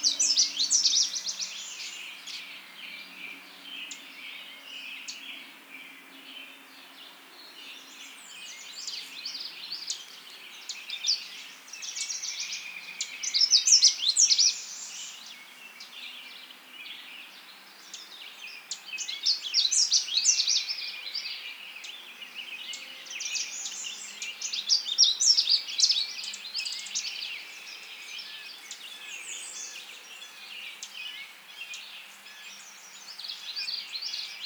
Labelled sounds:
Canada Warbler (Cardellina canadensis)